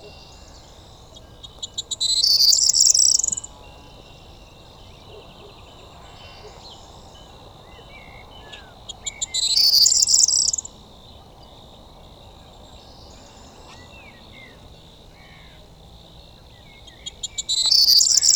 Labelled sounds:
Corn Bunting (Emberiza calandra)
- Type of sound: song